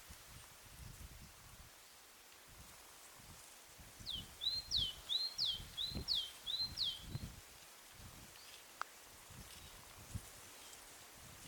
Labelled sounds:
Great Tit (Parus major)
- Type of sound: song